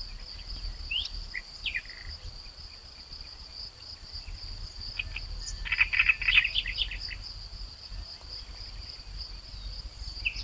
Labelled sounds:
Great Reed Warbler (Acrocephalus arundinaceus)
- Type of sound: song